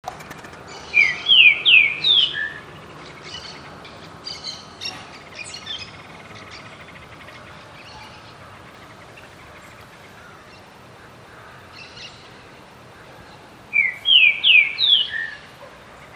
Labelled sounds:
Green-winged Saltator (Saltator similis)
- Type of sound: song
- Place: Goiânia -GO. Alta Floresta Eventos - Av. Samambaia Campus UFGO., Brazil
- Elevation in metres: 800
- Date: 2018-06-20 8:14